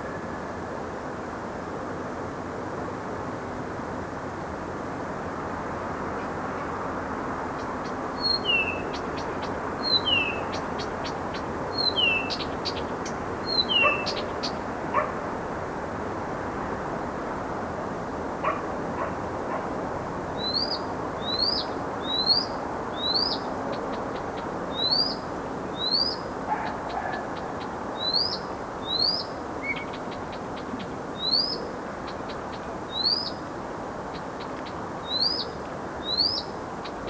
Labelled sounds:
Blyth's Reed Warbler (Acrocephalus dumetorum)
- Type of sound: song